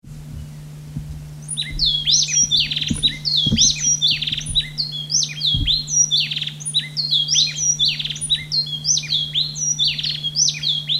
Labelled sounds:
Happy Wren (Pheugopedius felix)
- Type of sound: duet, song
- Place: Estacion biologica de Chamela, Jalisco, Mexico
- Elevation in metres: 45
- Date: 2010-05-29 15:00
- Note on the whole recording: Newly adopted genus Pheugopedius; see Mann et al. (2009) Behaviour 146: 1-43. Long duet train. No sight of the birds